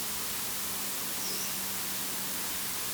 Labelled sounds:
Yellow-browed Warbler (Phylloscopus inornatus)
- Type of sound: nocturnal flight call
- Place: Cuenca Alta del Manzanares (near Soto del Real), Madrid, Comunidad de Madrid, Spain
- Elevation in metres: 950
- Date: 2022-03-21 23:00